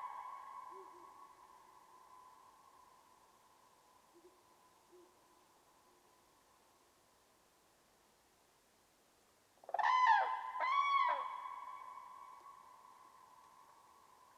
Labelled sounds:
Common Crane (Grus grus)
- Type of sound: call